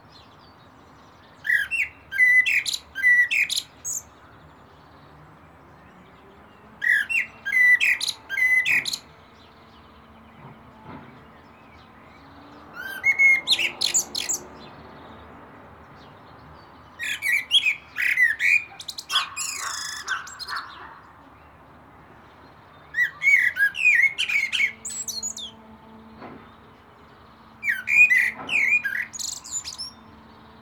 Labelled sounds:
Common Blackbird (Turdus merula)
- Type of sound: song